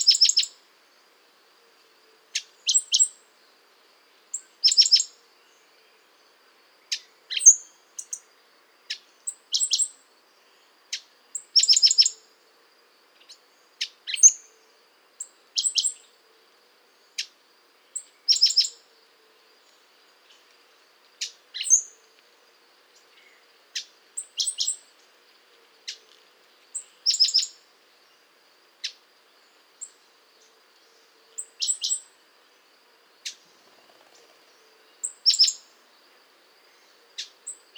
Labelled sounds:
Five-striped Sparrow (Amphispizopsis quinquestriata)
- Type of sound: song